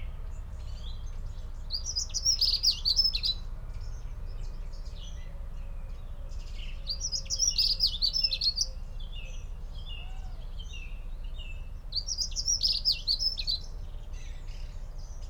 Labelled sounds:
Dunnock (Prunella modularis)
- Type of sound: song
- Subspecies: occidentalis
- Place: Ryedale District (near Helperthorpe), North Yorkshire, England, United Kingdom
- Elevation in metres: 80
- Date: 2023-02-07 08:28